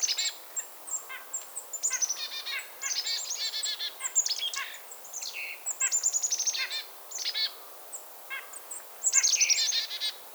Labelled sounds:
Carolina Chickadee (Poecile carolinensis)
- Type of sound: call